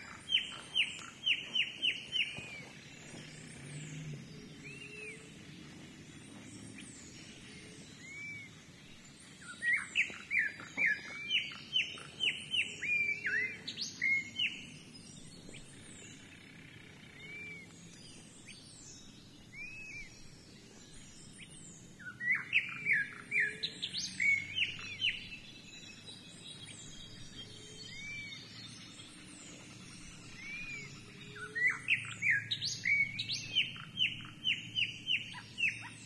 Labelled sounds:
Clay-colored Thrush (Turdus grayi)
- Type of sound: song